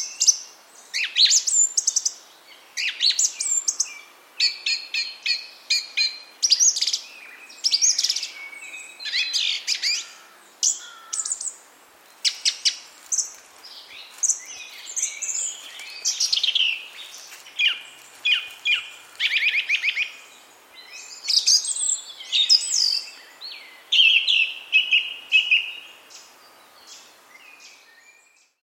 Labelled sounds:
Song Thrush (Turdus philomelos)
- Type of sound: song